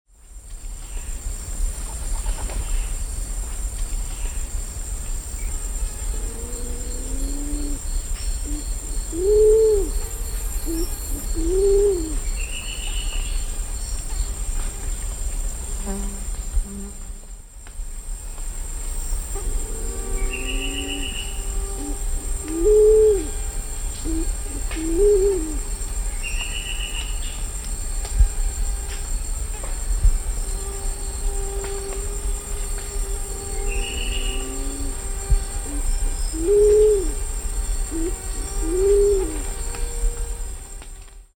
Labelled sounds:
Scaled Pigeon (Patagioenas speciosa)
- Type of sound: song
- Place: Esmeraldas: Playa de Oro, village and vicinity, Río Santiago, Ecuador
- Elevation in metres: 60
- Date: 1997-08-15